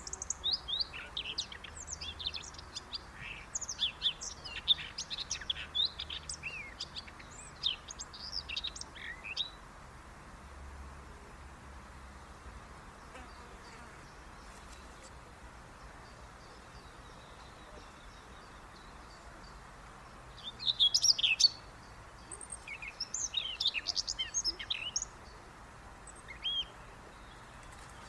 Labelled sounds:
Common Whitethroat (Curruca communis)